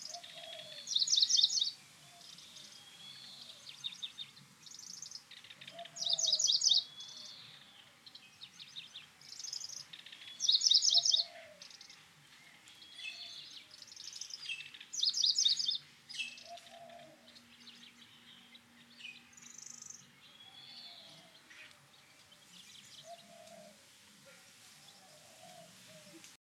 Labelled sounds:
Pallas's Grasshopper Warbler (Helopsaltes certhiola)
- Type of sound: subsong